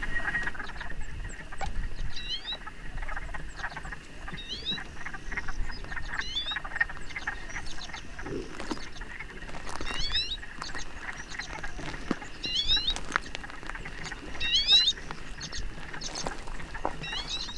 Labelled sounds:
Common Redpoll (Acanthis flammea)